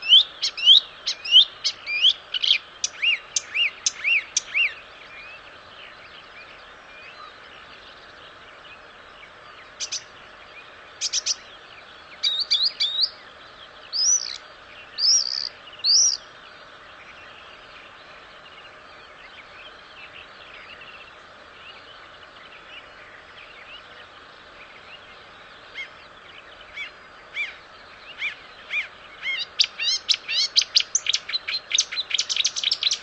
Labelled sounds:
Marsh Warbler (Acrocephalus palustris)
- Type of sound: song